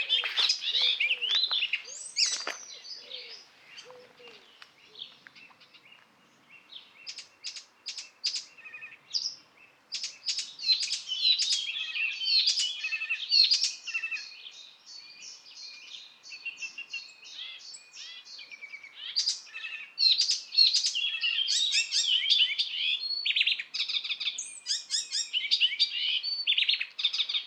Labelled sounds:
Icterine Warbler (Hippolais icterina)
- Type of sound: song